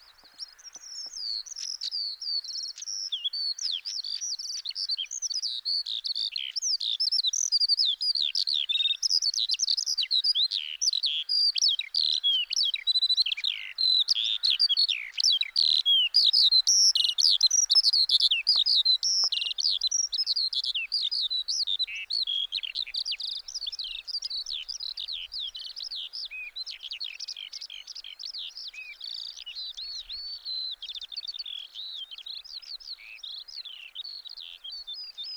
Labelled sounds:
Eurasian Skylark (Alauda arvensis)
- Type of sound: song